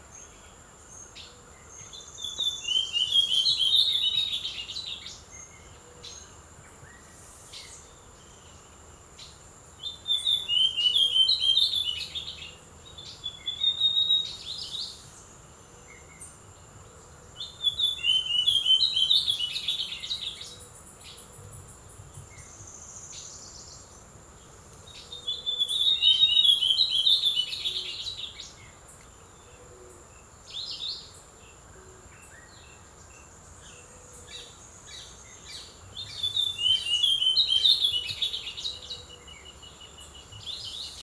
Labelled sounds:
Blue-black Grosbeak (Cyanoloxia cyanoides)
- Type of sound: song